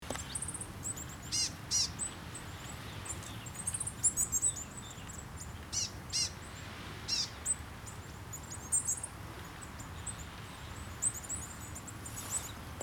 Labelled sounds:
Yellow-bellied Tit (Pardaliparus venustulus)
- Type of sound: call
- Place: Jinshi Golf Club, Jinshitan, Dalian, China
- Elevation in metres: 0
- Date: 2013-12-08 15:30